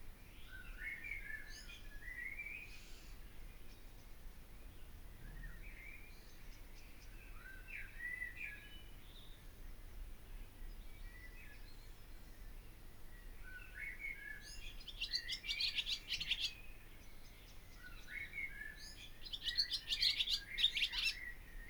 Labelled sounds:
Barn Swallow (Hirundo rustica)
- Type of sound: song